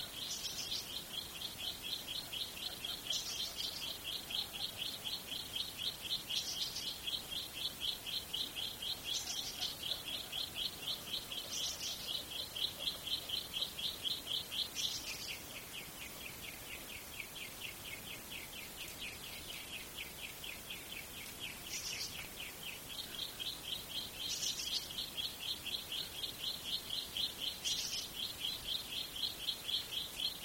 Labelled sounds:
Grey-breasted Spiderhunter (Arachnothera modesta)